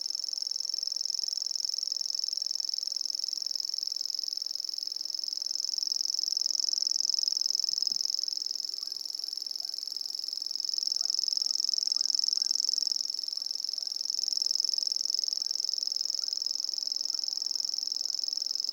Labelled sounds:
Common Grasshopper Warbler (Locustella naevia)
- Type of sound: song